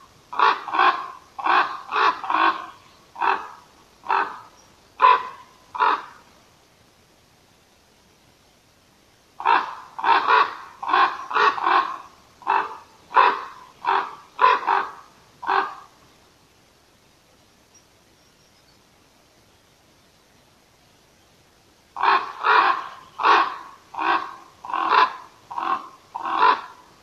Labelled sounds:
Northern Raven (Corvus corax)
- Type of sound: call